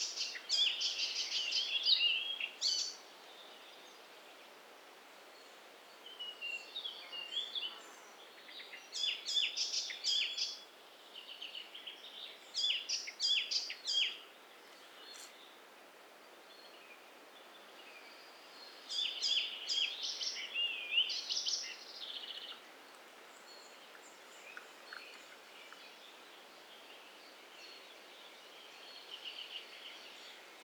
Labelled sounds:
Icterine Warbler (Hippolais icterina)
- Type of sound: song